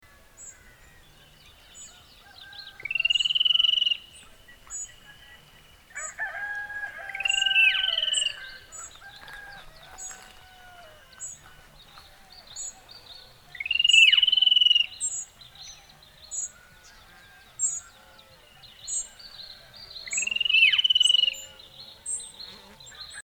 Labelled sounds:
Brubru (Nilaus afer)
- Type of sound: song
- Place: Road to Sioma-Ngwezi NP, Sioma, Western Province, Zambia
- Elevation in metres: 1000
- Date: 2022-10-19 07:00
- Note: two birds; duet?